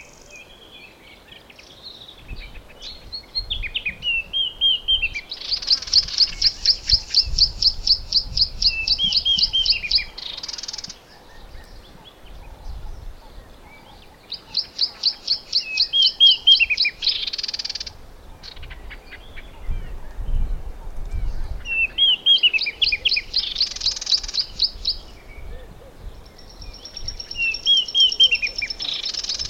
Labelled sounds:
Chestnut-vented Warbler (Curruca subcoerulea)